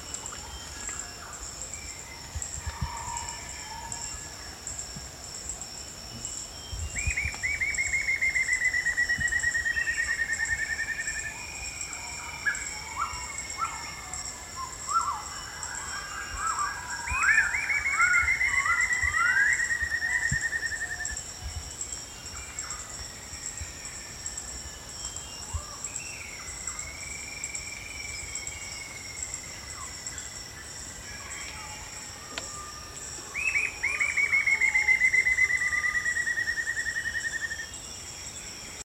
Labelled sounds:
Brown-headed Paradise Kingfisher (Tanysiptera danae)
- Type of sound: song